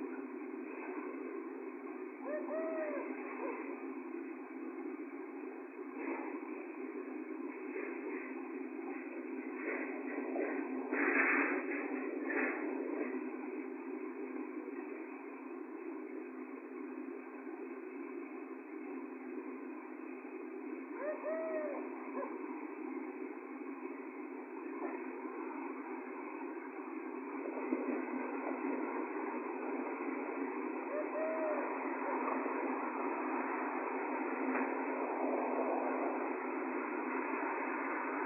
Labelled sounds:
Eurasian Collared Dove (Streptopelia decaocto)